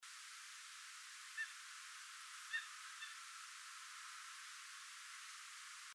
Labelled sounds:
Eurasian Coot (Fulica atra)
- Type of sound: call, flight call
- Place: Mortel, Mook en Middelaar, Limburg, Netherlands
- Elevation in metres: 20
- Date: 2018-09-01 00:20